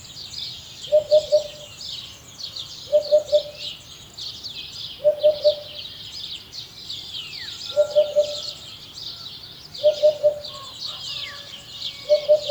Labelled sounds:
Eurasian Hoopoe (Upupa epops)